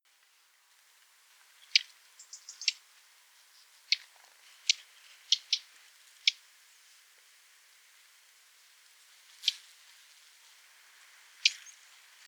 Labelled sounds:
Dusky Warbler (Phylloscopus fuscatus)
- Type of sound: call
- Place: Armorique Natural Regional Park (near Ouessant), Finistère, Bretagne, France
- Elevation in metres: 30
- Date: 2018-11-02 09:00